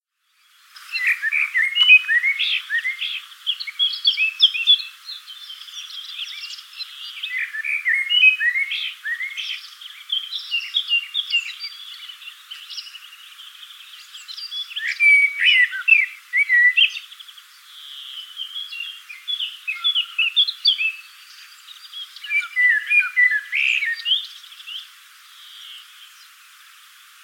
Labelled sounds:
Common Blackbird (Turdus merula)
- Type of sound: song
- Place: Strobl, St. Wolfgang lake, Austria
- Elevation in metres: 540
- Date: 2012-05-19
- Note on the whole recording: in a group of trees near the shore of St. Wolfgang lake. Unfortunately there was no possibility to get nearer to the bird, also a lot of disturbances hat to be removed (crossing persons, bycicles etc.). The song of this male is curious because of its repetitions combined with its unusal melodies